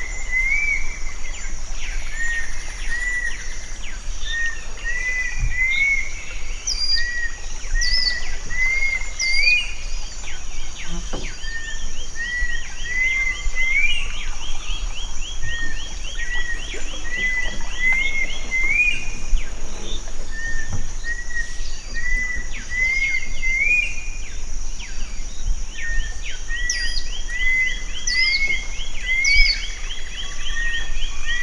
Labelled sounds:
Cinnamon Attila (Attila cinnamomeus)
- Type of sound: song